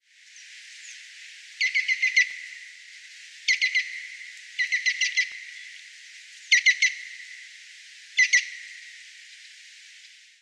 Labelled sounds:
European Green Woodpecker (Picus viridis)
- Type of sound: song
- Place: Tettnanger Wald FN Bodenseekreis, Germany
- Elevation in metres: 440
- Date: 2014-10-11 14:00